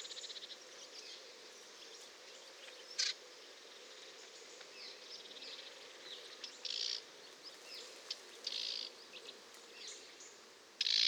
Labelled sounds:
Marsh Warbler (Acrocephalus palustris)